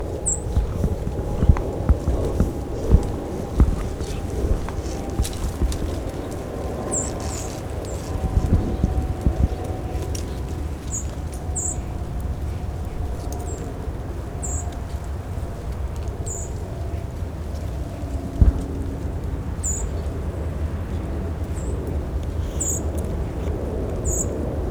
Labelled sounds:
White-throated Sparrow (Zonotrichia albicollis)
- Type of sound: flight call
- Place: Sandy Hook, Monmouth Co., NJ, United States
- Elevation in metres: 0
- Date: 2022-12-30 09:00